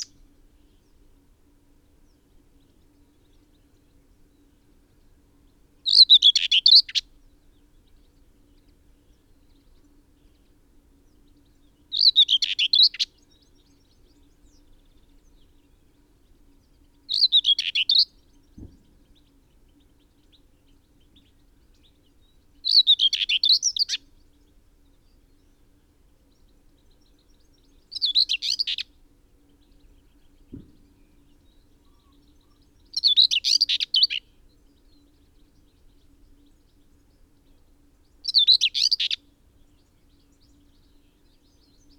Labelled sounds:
Common Whitethroat (Curruca communis)